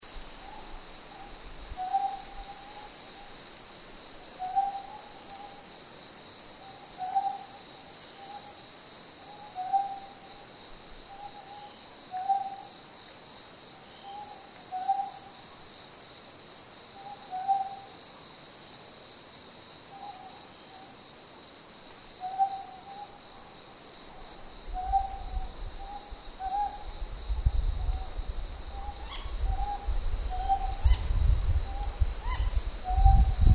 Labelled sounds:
Ryukyu Scops Owl (Otus elegans)
- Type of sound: song
- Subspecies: botelensis
- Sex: female, male
- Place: Lanyu Township, Taitung County, Taiwan Province, Taiwan
- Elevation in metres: 60
- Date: 2015-04-12 19:00
- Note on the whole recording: Several pairs dueting in the forest. Starting with two males, the female song joined in at 0:29